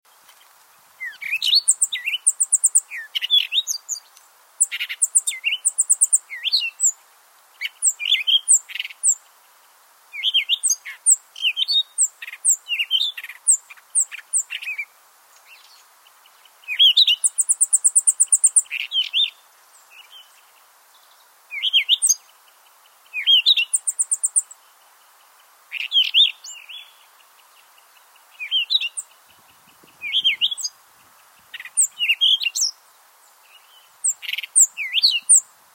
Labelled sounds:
Cape Robin-Chat (Cossypha caffra)
- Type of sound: song
- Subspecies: caffra
- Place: Koeberg Nature Reserve, South Africa
- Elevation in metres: 20
- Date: 2010-05-28 11:55